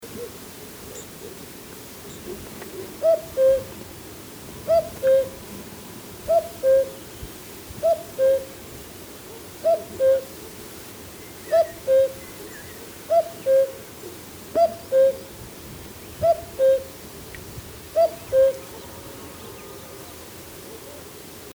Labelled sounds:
Common Cuckoo (Cuculus canorus)
- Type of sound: song
- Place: Mandala Road, Arunachal Pradesh, India
- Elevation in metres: 3200
- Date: 2019-04-25 17:00